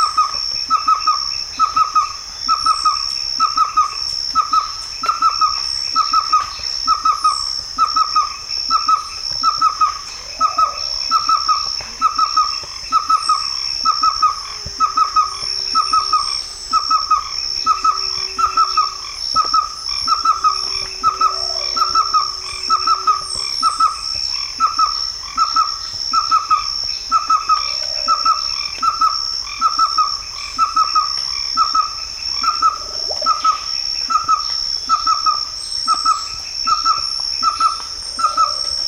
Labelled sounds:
Chestnut-headed Crake (Rufirallus castaneiceps)
- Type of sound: contact calls?